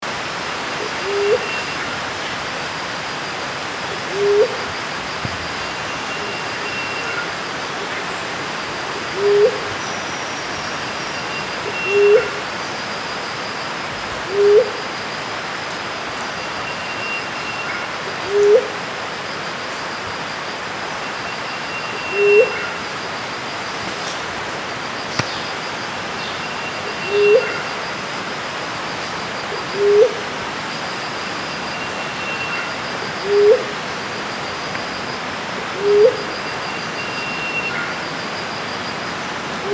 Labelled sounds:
Wetar Ground Dove (Pampusana hoedtii)
- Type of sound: song
- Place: Wetar, inland from Naumatong, Lesser Sunda Islands, Indonesia
- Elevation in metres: 320
- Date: 2013-10-22 10:20